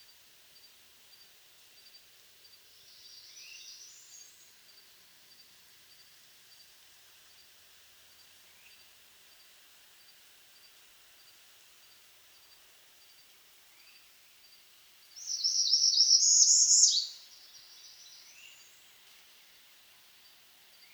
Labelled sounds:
Northern Parula (Setophaga americana)
- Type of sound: song